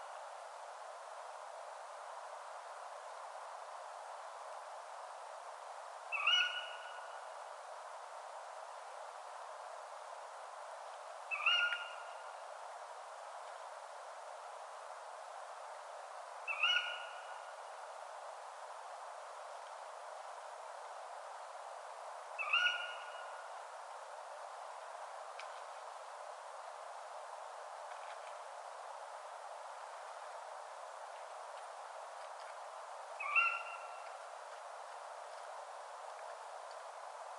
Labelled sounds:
Tawny Owl (Strix aluco)
- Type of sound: call